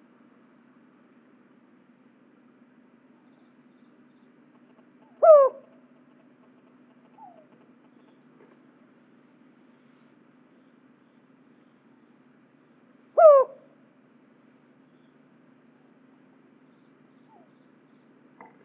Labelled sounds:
Collared Scops Owl (Otus lettia)
- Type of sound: song